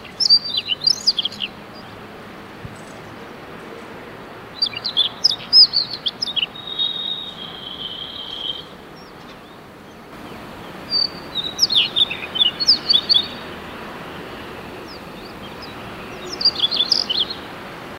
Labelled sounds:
Brown Rock Chat (Oenanthe fusca)
- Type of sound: song